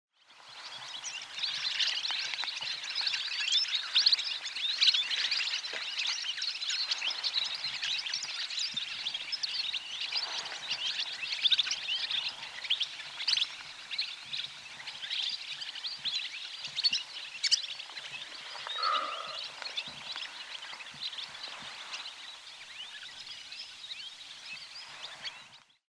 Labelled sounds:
Ethiopian Siskin (Serinus nigriceps)
- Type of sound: call
- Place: Sanetti Plateau, Bale mountains, Ethiopia
- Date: 2015-12-10 7:30